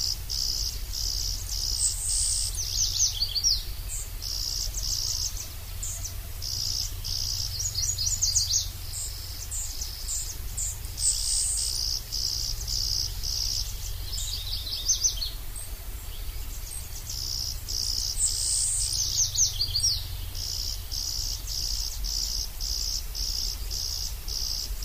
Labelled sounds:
Clay-colored Sparrow (Spizella pallida)
- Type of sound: song